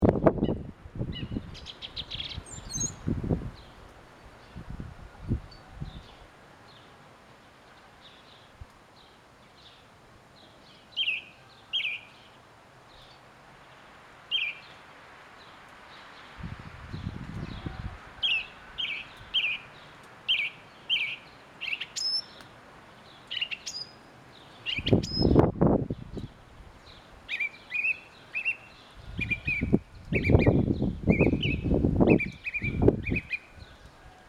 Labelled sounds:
Song Thrush (Turdus philomelos)
- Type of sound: song
- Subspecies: philomelos
- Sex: male
- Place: Toky, Pidvolochys'kyi district, Ternopil's'ka oblast, Ukraine
- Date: 2017-03-26 12:35